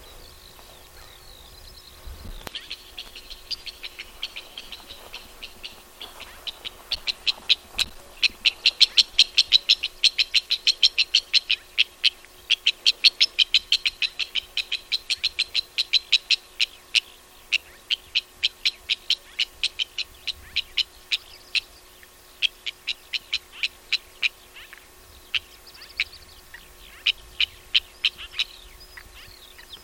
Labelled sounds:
Tibetan Partridge (Perdix hodgsoniae)
- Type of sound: call